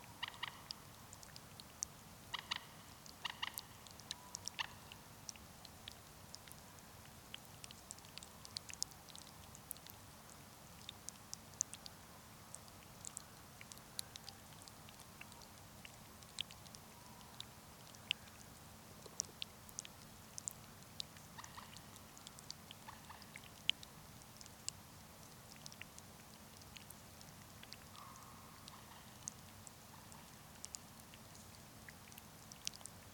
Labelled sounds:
Common Moorhen (Gallinula chloropus)
- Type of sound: nocturnal flight call
- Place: Raizeux, Yvelines, Île-de-France, France
- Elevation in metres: 130
- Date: 2022-04-15 03:00